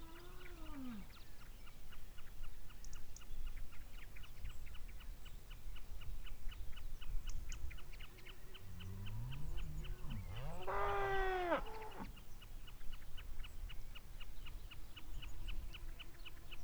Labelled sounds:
Common Snipe (Gallinago gallinago)